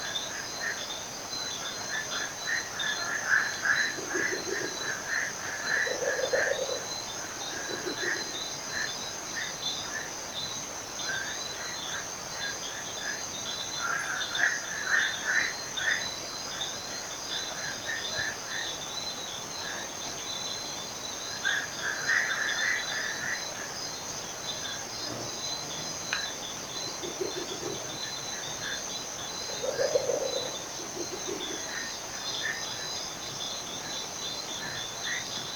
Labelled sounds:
Band-bellied Owl (Pulsatrix melanota)